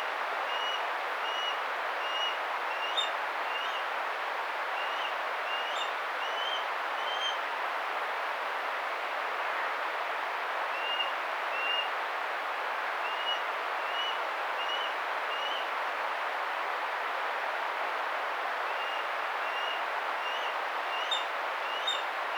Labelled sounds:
Harris's Hawk (Parabuteo unicinctus)